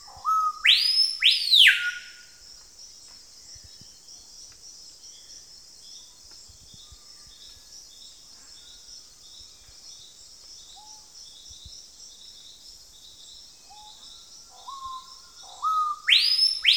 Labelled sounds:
Screaming Piha (Lipaugus vociferans)
- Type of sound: lekking